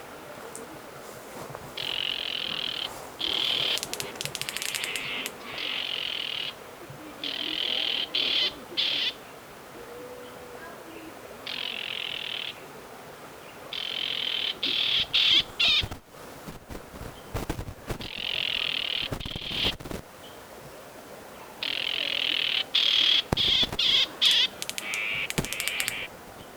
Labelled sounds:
Yellow-breasted Apalis (Apalis flavida)
- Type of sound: call
- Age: adult
- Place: Acacia Camp, Ololaimutiek Village, Kenya
- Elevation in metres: 1900
- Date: 2023-06-09 15:00